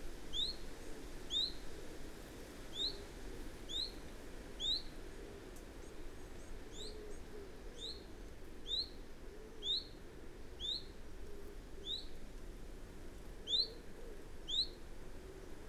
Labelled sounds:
Common Chiffchaff (Phylloscopus collybita)
- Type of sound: call